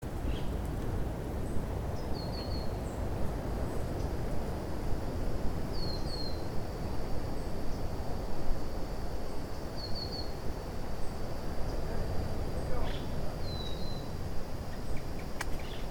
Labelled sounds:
Scrub Euphonia (Euphonia affinis)
- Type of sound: call, song
- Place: Provincia de Guanacaste, Costa Rica
- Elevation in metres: 50
- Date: 2017-01-22 08:30